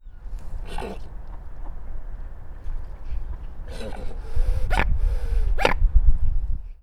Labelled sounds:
Mute Swan (Cygnus olor)
- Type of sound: call
- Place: Gdańsk, Gdańsk, pomorskie, Poland
- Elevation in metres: 0
- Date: 2019-02-18 12:30